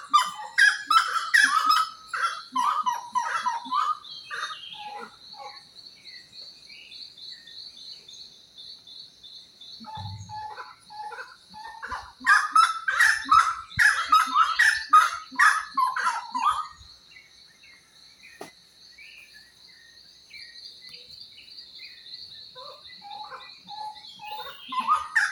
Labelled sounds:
Grey-cowled Wood Rail (Aramides cajaneus)
- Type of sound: song